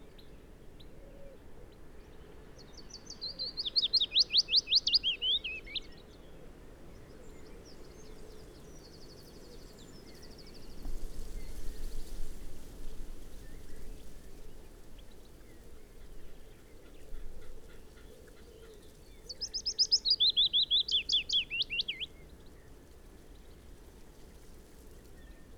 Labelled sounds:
Willow Warbler (Phylloscopus trochilus)
- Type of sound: song
- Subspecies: trochilus
- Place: Ryedale District (near West Lutton), North Yorkshire, England, United Kingdom
- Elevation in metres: 90
- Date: 2022-05-21 07:58